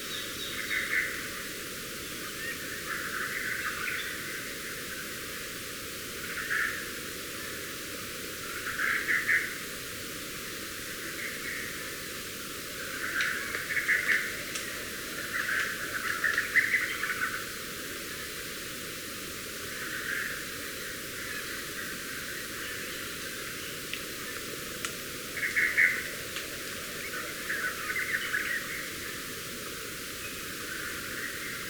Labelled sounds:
Little Greenbul (Eurillas virens)
- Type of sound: song